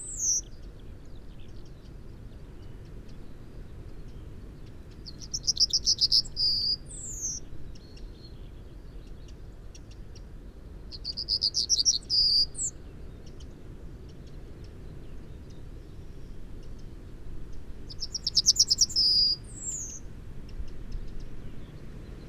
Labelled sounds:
Yellowhammer (Emberiza citrinella)
- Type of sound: song